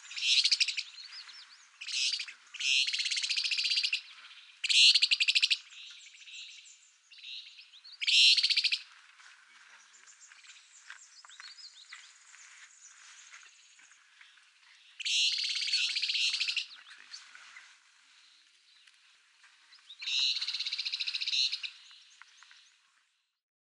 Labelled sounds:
Black-faced Laughingthrush (Trochalopteron affine)
- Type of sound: call